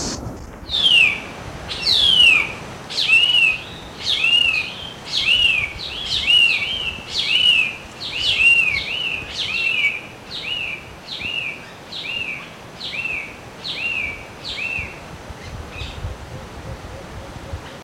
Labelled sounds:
Makira Cicadabird (Edolisoma salomonis)
- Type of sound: song